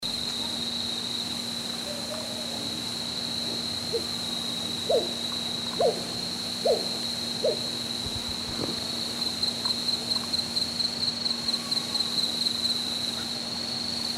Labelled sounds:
Mottled Owl (Strix virgata)
- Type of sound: call, song
- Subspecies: virgata
- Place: Azuay: upper Yunguilla Valley, Ecuador
- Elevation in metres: 1650
- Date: 1998-12-03 19:00